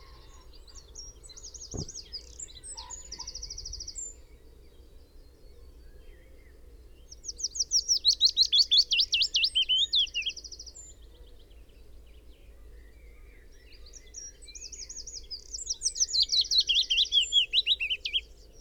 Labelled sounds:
Willow Warbler (Phylloscopus trochilus)
- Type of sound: song